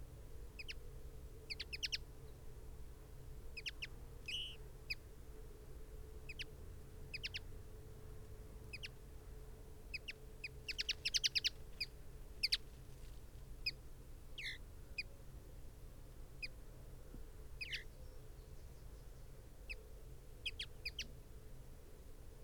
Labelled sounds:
Common Linnet (Linaria cannabina)